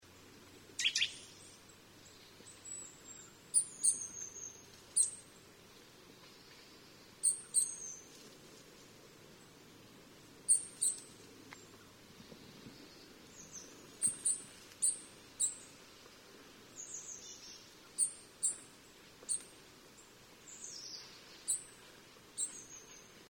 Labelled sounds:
Eurasian Nuthatch (Sitta europaea)
- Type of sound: call
- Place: Tírvia, Pallars Sobirà, Catalunya, Spain
- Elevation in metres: 1000
- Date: 2022-07-29 07:30